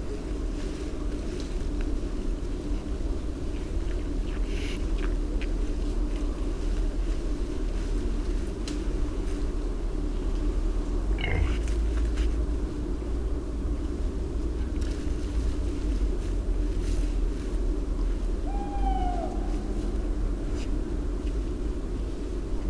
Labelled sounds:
Tawny Owl (Strix aluco)
- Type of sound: song